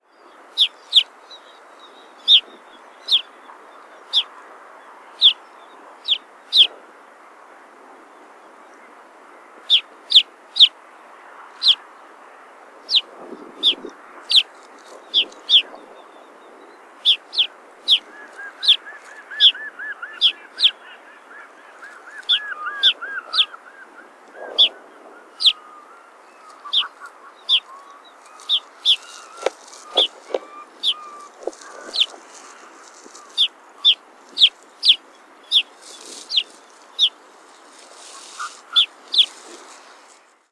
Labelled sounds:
Grey-crowned Rosy Finch (Leucosticte tephrocotis)
- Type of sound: call
- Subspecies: umbrina
- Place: St. Paul Island, Alaska, United States
- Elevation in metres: 10
- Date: 2012-05-17 12:02